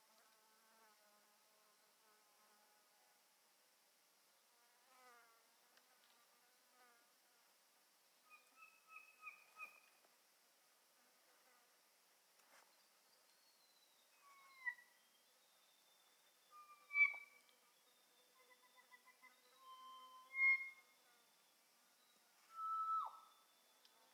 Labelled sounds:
North Island Kokako (Callaeas wilsoni)
- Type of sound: song